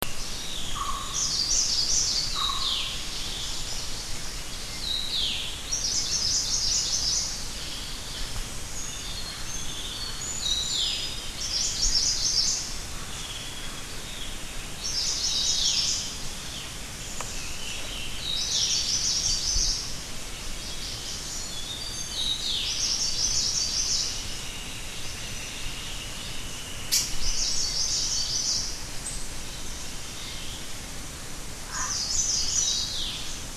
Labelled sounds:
Davison's Leaf Warbler (Phylloscopus intensior)
- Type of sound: Song
- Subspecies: muleyitensis
- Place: Doi Suthep, Thailand
- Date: 2011-04-26 10:00
- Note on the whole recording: Former mystery 1681 (part), Many thanks to Apichart Nana for his help on ID-ing this and all other recordings. No examples on XC to compare but sounds similar to recordings on AvoCet and this species was observed at the locality. In forest above the temple